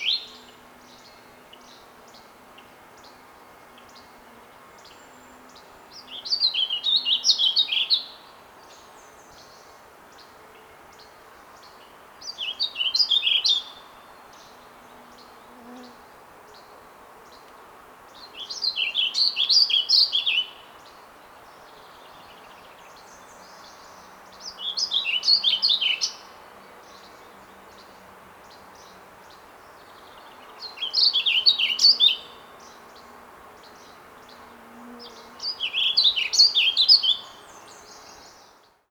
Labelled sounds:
Warbling Vireo (Vireo gilvus)
- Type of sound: song